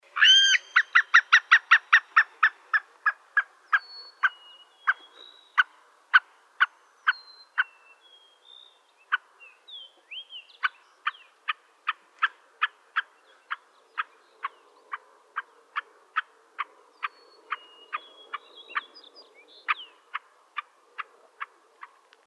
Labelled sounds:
White-tailed Ptarmigan (Lagopus leucura)
- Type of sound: call
- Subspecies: leucura
- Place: Morfee Mountain, near Mackenzie, British Columbia, Canada
- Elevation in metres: 1500
- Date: 2014-06-21 09:07
- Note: 6th recording of this individual (a male); this is the response of White-tailed, already present because of playback of White-tailed, to a recording of Willow Ptarmigan